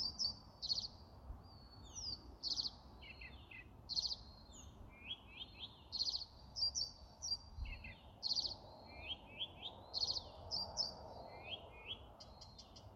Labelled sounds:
Blyth's Reed Warbler (Acrocephalus dumetorum)
- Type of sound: song